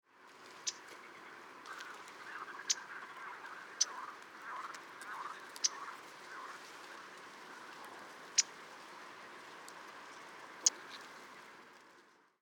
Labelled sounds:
Cetti's Warbler (Cettia cetti)
- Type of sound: call
- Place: Babolsar, Mazandaran Province, Iran
- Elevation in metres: -20
- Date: 2017-04-16 11:08